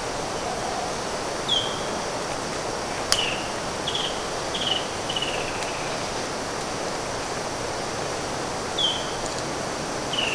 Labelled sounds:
Mangrove Kingfisher (Halcyon senegaloides)
- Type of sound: song